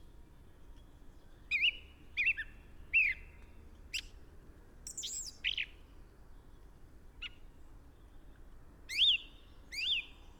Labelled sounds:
Song Thrush (Turdus philomelos)
- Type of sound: song
- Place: Great Britain (near Helperthorpe), North Yorkshire, England, United Kingdom
- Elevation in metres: 80
- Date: 2019-02-11 07:01